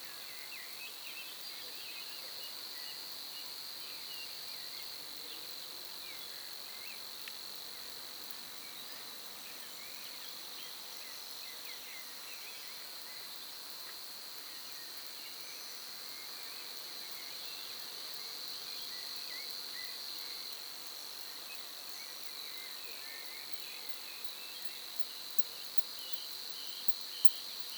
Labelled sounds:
Savi's Warbler (Locustella luscinioides)